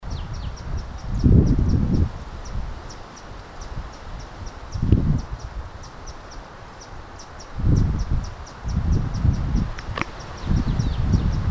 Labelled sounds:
Azure-crowned Hummingbird (Saucerottia cyanocephala)
- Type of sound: call
- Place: Montaña de Izopo, Sector Las Moras, Honduras
- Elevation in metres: 1400
- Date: 2016-02-28 10:30